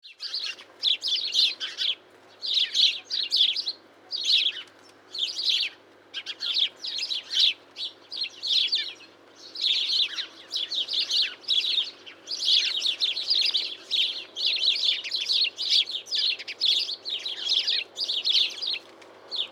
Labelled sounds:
House Sparrow (Passer domesticus)
- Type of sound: song
- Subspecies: indicus
- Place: Arzanjan, Tashk, Fars Province, Iran
- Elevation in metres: 1600
- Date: 2017-04-08 08:29